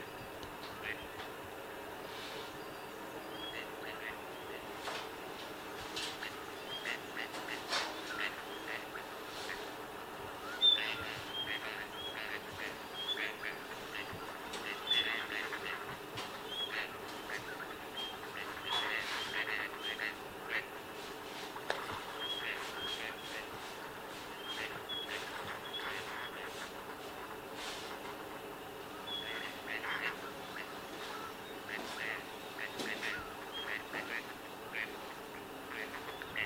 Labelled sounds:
Gadwall (Mareca strepera)